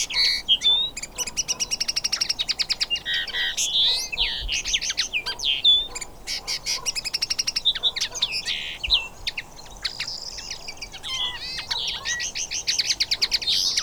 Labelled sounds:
Common Linnet (Linaria cannabina)